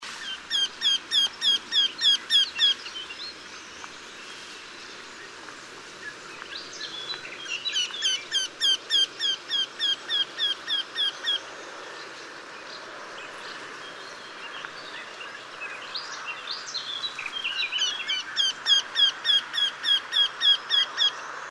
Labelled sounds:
Eurasian Wryneck (Jynx torquilla)
- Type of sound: song
- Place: Riu Llobregat, Monistrol de Montserrat, Catalunya, Spain
- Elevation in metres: 110
- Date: 2015-05-17 08:08